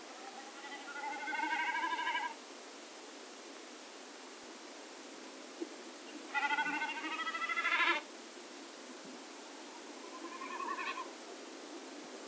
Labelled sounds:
Common Snipe (Gallinago gallinago)
- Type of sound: song
- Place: Highland, Scotland, United Kingdom
- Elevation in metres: 160
- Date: 2016-05-07 22:30
- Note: In the beginning of night. Probably numerous birds around me but impossible to see them